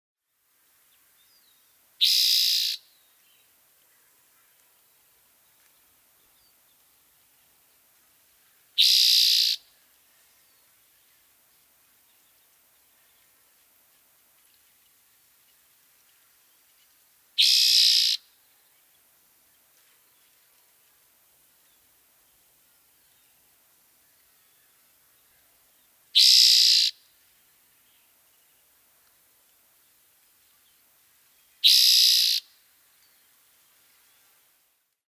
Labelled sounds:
Spotted Towhee (Pipilo maculatus)
- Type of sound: call
- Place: Rudnick Drive, Jamul, San Diego County, California, United States
- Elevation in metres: 700
- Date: 2020-05-14 10:02